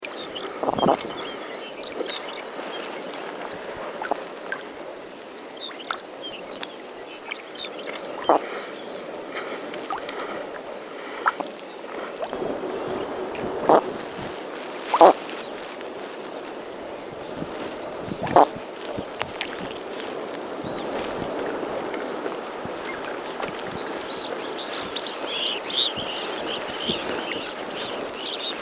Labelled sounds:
Spectacled Eider (Somateria fischeri)
- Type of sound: call
- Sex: female, male
- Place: Gaswell Road, Barrow, North Slope Borough, Alaska, United States
- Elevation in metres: 0
- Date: 2015-06-12 12:36
- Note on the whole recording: The female seemed to do almost all of the feeding, with the male following close behind. The bird were only about 5m from me - these calls are very quiet indeed